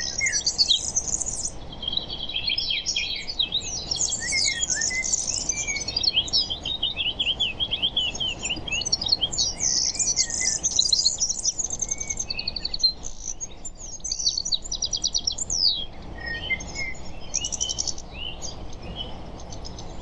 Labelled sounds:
European Serin (Serinus serinus)
- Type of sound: song